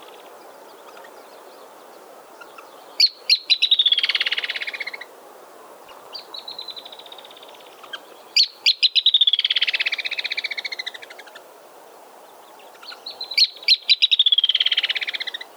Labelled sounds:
Creamy-crested Spinetail (Cranioleuca albicapilla)
- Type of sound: song